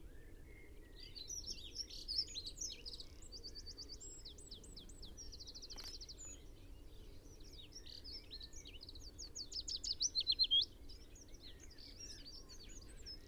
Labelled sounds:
Willow Warbler (Phylloscopus trochilus)
- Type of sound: song